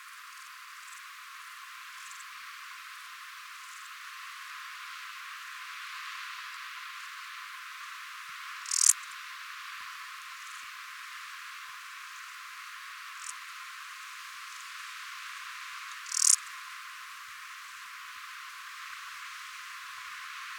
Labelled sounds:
Stal's Saddle Bush-cricket (Lluciapomaresius stalii)
- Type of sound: calling song